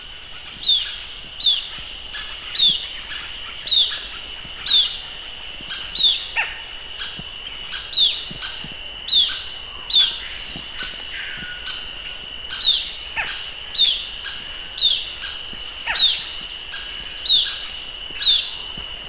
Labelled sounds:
Grey-crowned Flatbill (Tolmomyias poliocephalus)
- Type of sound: song
- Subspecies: klagesi
- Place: Lower Rio Caura area, Bolivar, Venezuela
- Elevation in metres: 50
- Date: 1997-03-27 09:00
- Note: ID certainty 100%. (Archiv. tape 55 side B track 33 seq. A)